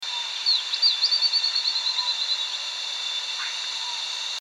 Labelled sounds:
Violet Cuckoo (Chrysococcyx xanthorhynchus)
- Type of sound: song
- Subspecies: amethystinus
- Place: Mindanao: Bislig; PICOP, Philippines
- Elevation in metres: 100
- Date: 2010-04-18